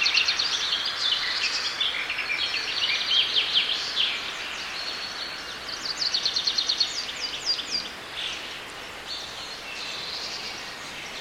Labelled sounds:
Black Woodpecker (Dryocopus martius)
- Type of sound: song